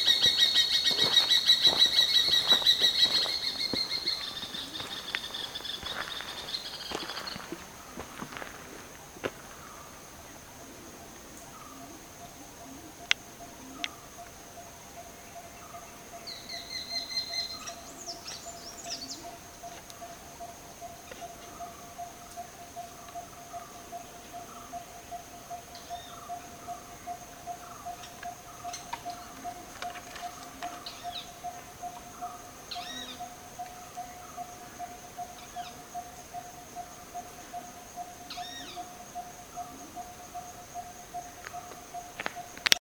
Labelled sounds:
Heart-spotted Woodpecker (Hemicircus canente)